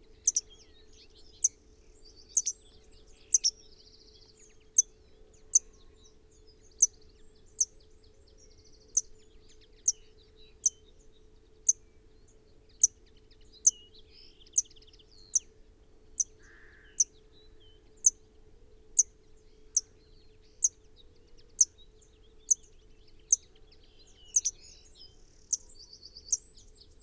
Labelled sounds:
White Wagtail (Motacilla alba)